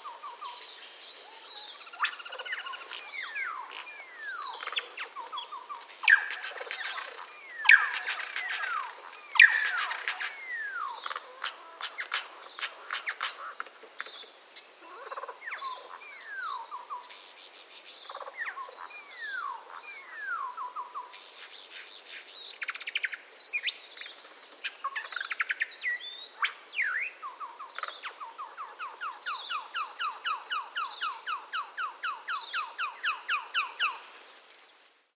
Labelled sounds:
Superb Lyrebird (Menura novaehollandiae)
- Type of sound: song